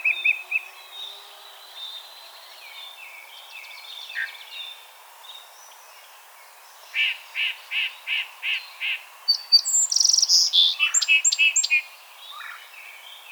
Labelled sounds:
Yellow-breasted Chat (Icteria virens)
- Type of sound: song